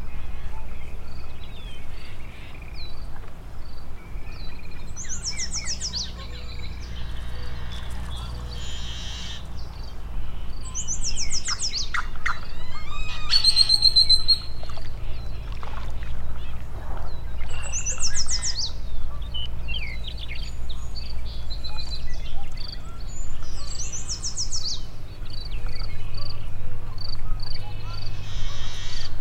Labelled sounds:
Great-tailed Grackle (Quiscalus mexicanus)
- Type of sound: song